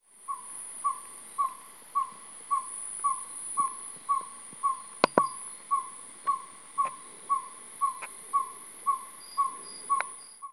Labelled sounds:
Karthala Scops Owl (Otus pauliani)
- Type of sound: call
- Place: above Mvouni, Grand Comoro, Comoros
- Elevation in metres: 1300
- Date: 2012-11-08 19:30